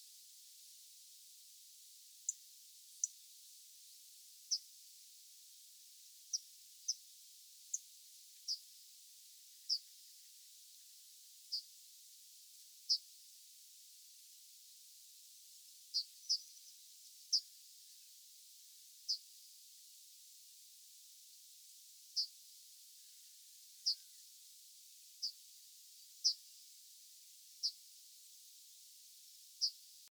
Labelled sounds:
Yellowhammer (Emberiza citrinella)